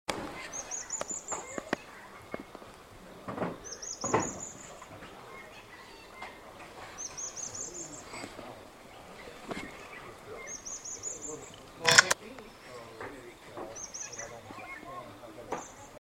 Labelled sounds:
Green Jery (Neomixis viridis)
- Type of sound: song
- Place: Chez Aroll, Masoala NP, Madagascar
- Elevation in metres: 200
- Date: 2013-11-08 06:00
- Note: Sat in tree by the lodge, very vocal at first light